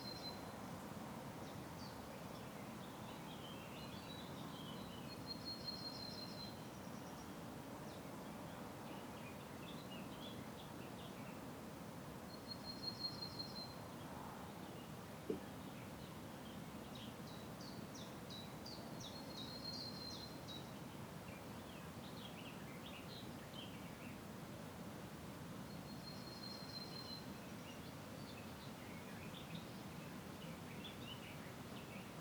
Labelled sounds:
Yellowhammer (Emberiza citrinella)
- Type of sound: song